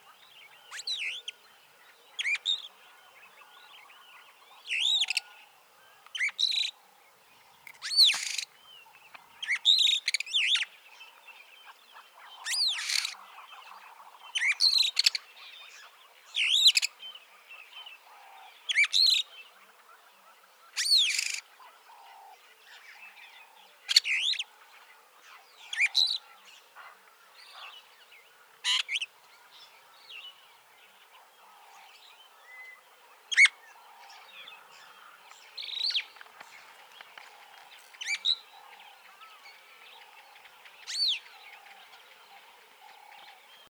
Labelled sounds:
Superb Starling (Lamprotornis superbus)